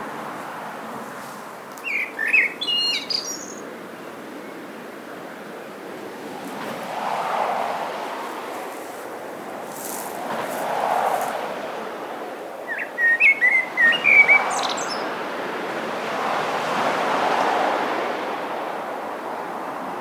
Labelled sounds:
Common Blackbird (Turdus merula)
- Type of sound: song